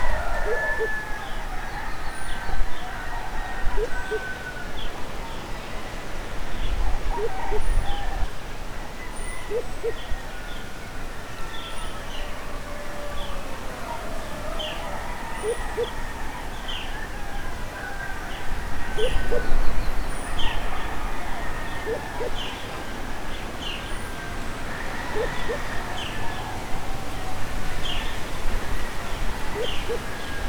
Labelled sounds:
Lesson's Motmot (Momotus lessonii)
- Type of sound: song
- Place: Santa Fé, Provincia de Veraguas, Panama
- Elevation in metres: 600
- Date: 2019-02-22 06:22